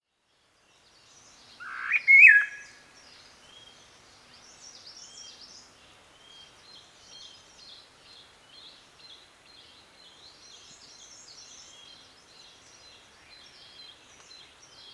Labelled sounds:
Silver-eared Laughingthrush (Trochalopteron melanostigma)
- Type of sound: song
- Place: KM21 Ridge Trail, Doi Angkhang, Chiang Mai, Thailand
- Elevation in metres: 1600
- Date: 2016-12-27 08:32
- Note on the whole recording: Antiphone at 1:42